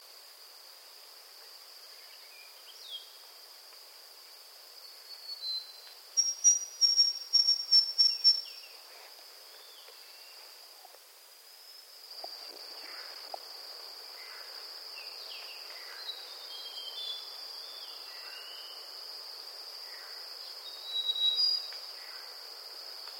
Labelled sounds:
Tawny-backed Fantail (Rhipidura superflua)
- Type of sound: song
- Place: Buru; a few km from Danau Rana, Indonesia
- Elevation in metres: 1050
- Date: 1999-01-06
- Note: Previously published on AVoCet as AV4316. Certainty: not specifically indicated; recordist normally sees birds recorded and indicates if any question. GPS: estimate from Google Earth. Habitat: primary forest